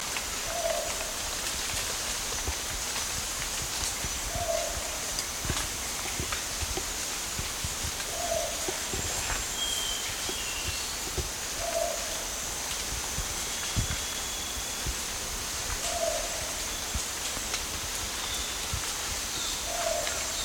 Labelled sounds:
Rufous-winged Ground Cuckoo (Neomorphus rufipennis)
- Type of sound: song
- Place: Rio Grande area, Bolivar, Venezuela
- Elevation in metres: 100
- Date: 1994-07-01 07:00
- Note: ID certainty 100%. (Archiv. tape 11 side A track 17 seq. B)